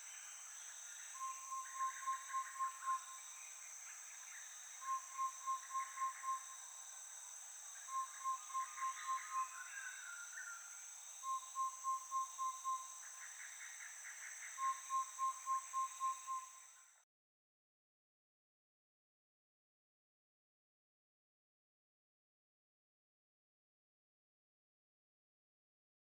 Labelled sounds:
White-spotted Flufftail (Sarothrura pulchra)
- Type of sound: song